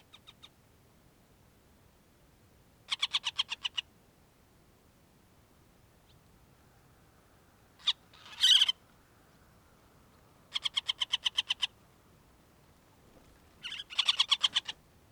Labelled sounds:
Montagu's Harrier (Circus pygargus)